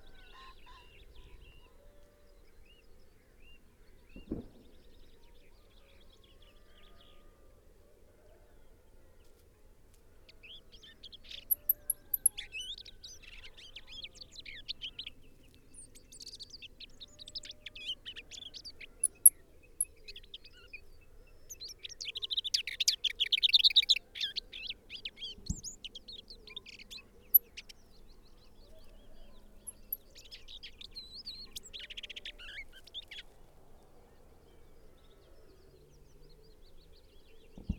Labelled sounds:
Lesser Whitethroat (Curruca curruca)
- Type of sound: song